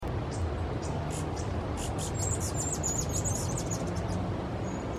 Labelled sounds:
Tyrian Metaltail (Metallura tyrianthina)
- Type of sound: alarm call, song
- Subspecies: quitensis
- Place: Jardin Botanico, Quito, Ecuador
- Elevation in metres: 2800
- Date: 2020-10-05 10:30